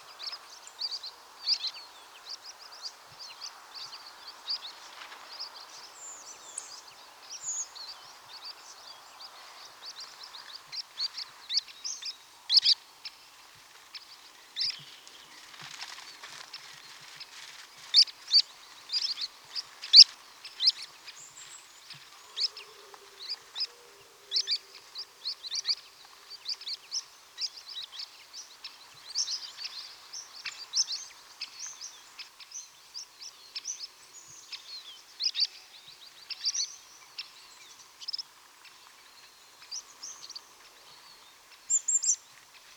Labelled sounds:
Water Pipit (Anthus spinoletta)
- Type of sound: flight call